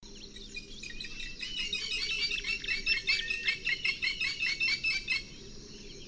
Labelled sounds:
White-headed Barbet (Lybius leucocephalus)
- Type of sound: call
- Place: Bunyaruguru (near Kichwamba), Rubirizi, Western Region, Uganda
- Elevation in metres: 1000
- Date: 2020-03-10 09:00